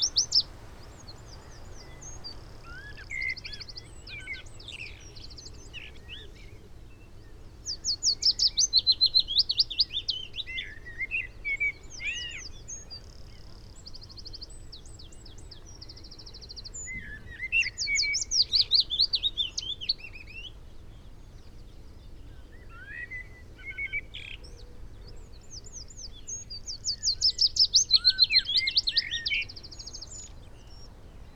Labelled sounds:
Willow Warbler (Phylloscopus trochilus)
- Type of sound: song